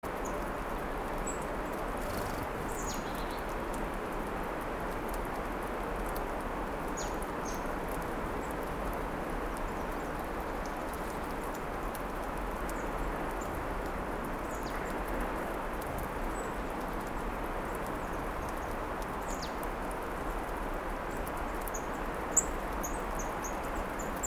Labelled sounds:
Marsh Tit (Poecile palustris)
- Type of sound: call
- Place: Cheboksary, gorod Cheboksary, Chuvashia, Russian Federation
- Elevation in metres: 150
- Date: 2014-01-10 13:30